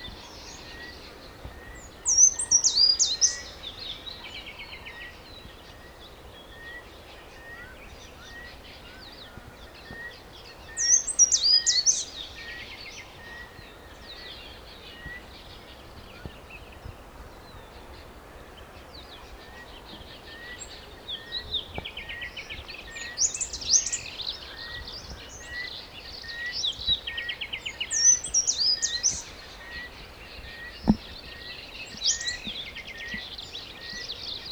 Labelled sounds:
Fairy Flycatcher (Stenostira scita)
- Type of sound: call